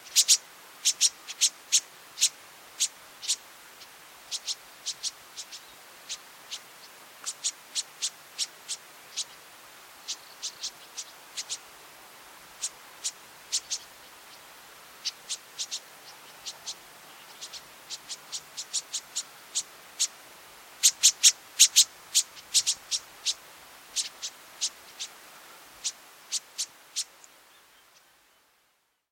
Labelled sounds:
Pearl-breasted Swallow (Hirundo dimidiata)